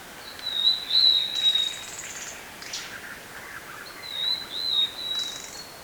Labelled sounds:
Swynnerton's Robin (Swynnertonia swynnertoni)
- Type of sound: song
- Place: Suni camp, Chita Forest, southern Udzungwa Scarp, Tanzania
- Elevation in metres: 1502
- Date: 2019-07-14 07:10